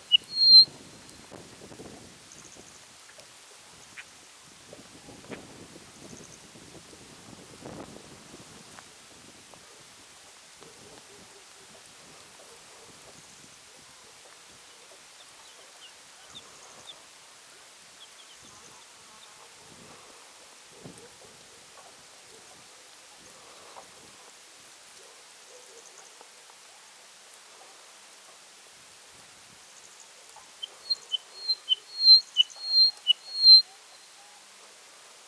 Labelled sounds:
Upland Pipit (Anthus sylvanus)
- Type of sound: song